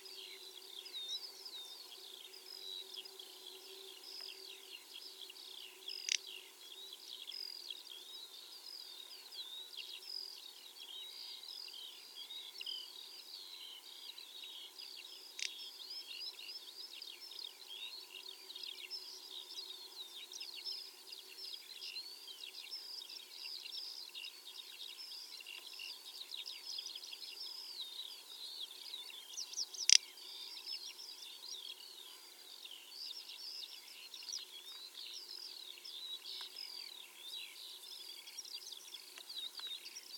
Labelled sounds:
Little Bustard (Tetrax tetrax)
- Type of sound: song